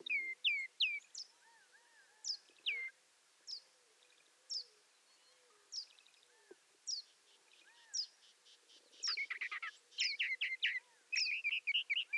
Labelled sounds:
Northern Mockingbird (Mimus polyglottos)
- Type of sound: song